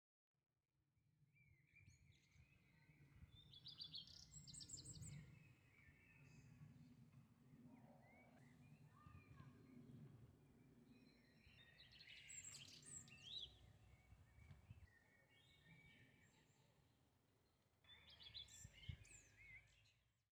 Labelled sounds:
Common Redstart (Phoenicurus phoenicurus)
- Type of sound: song
- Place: Cossato, Provincia di Biella, Piemonte, Italy
- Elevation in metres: 260
- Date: 2023-04-22 16:30